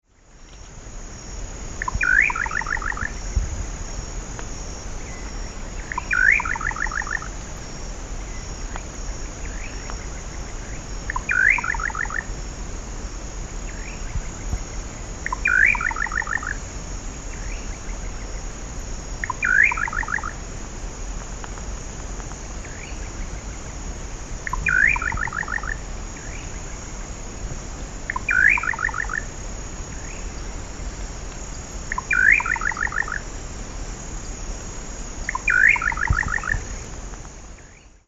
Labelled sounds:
Little Nightjar (Setopagis parvula)
- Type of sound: song
- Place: Palmeirante - Tocantins State, Brazil
- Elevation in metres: 140
- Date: 2010-07-17 18:37